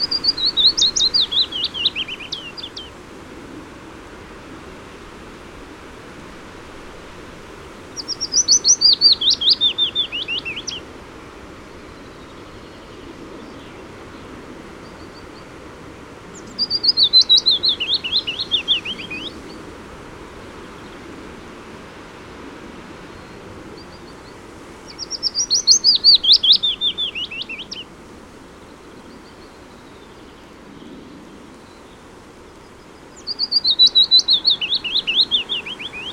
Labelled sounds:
Willow Warbler (Phylloscopus trochilus)
- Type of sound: song